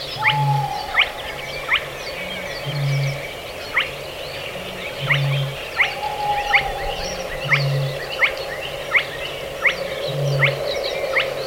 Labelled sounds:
Eurasian Bittern (Botaurus stellaris)
- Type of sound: song
- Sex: male
- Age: adult
- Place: Sundsvall, Västernorrlands län, Sweden
- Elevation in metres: 20
- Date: 2020-06-04 00:20